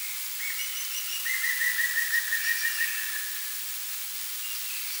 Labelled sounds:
European Green Woodpecker (Picus viridis)
- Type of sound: song
- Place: Trémoins, Haute-Saône, Bourgogne Franche-Comté, France
- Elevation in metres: 440
- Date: 2016-02-16 09:22